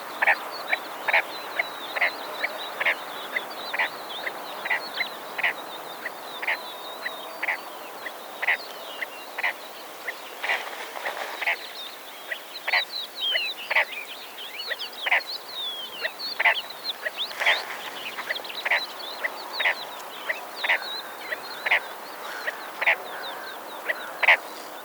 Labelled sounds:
Chestnut-bellied Sandgrouse (Pterocles exustus)
- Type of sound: call
- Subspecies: floweri
- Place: Sandafa Al Far, Egypt
- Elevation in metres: 43
- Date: 2012-05-10 11:39
- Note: traffic noise